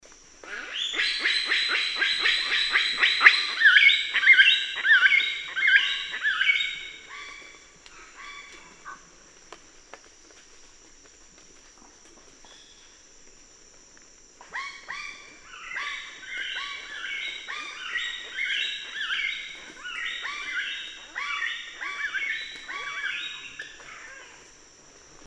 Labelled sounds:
Palm Cockatoo (Probosciger aterrimus)
- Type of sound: call
- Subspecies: goliath
- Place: Nimbokrang, Papua, New Guinea, Indonesia
- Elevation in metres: 150
- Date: 2010-07-09 09:00